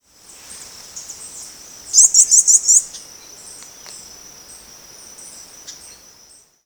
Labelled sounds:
Flame-crested Tanager (Loriotus cristatus)
- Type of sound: song
- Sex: male
- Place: Bairro do Guaraú, Peruíbe, São Paulo State, Brazil
- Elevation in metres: 5
- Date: 2012-08-04